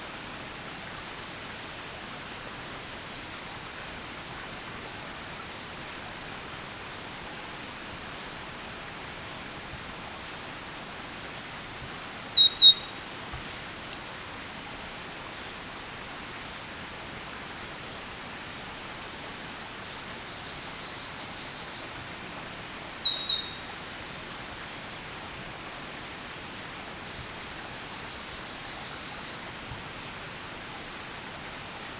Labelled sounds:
Large-billed Leaf Warbler (Phylloscopus magnirostris)
- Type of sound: song
- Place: 西灵山(West Lingshan), Hebei, China
- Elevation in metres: 1870
- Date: 2023-07-01 08:51